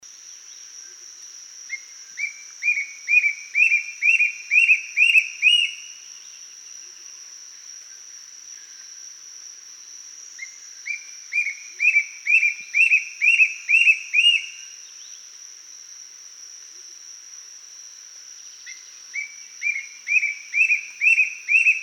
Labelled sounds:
Bright-rumped Attila (Attila spadiceus)
- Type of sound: song
- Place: Presidente Figueiredo. Caverna Maruaga, Brazil
- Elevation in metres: 160
- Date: 2004-08-01 06:36